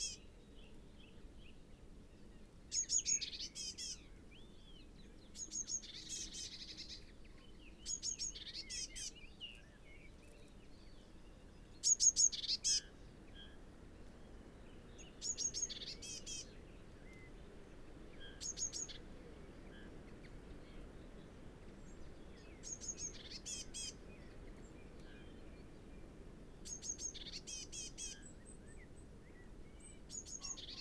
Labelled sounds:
Eurasian Blue Tit (Cyanistes caeruleus)
- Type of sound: call
- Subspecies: obscurus
- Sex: male
- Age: adult
- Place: Ryedale District (near West Lutton), North Yorkshire, England, United Kingdom
- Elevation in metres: 100
- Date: 2022-04-16 06:36